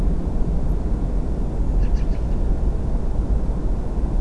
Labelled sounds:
Fieldfare (Turdus pilaris)
- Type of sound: nocturnal flight call
- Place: Cimetière du Père Lachaise, France
- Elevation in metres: 90
- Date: 2022-11-04 21:30